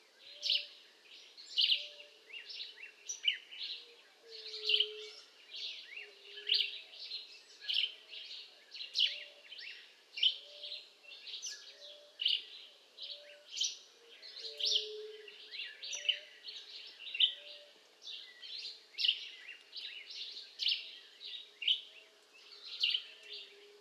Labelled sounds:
Yellow-green Vireo (Vireo flavoviridis)
- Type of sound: song